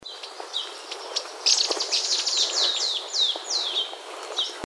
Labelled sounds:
Madagascar Cuckooshrike (Ceblepyris cinereus)
- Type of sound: call?
- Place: Vohiparara trail, Ranomafana NP, Fianarantsoa Prov., Madagascar
- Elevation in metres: 1300
- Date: 2008-11-20 07:00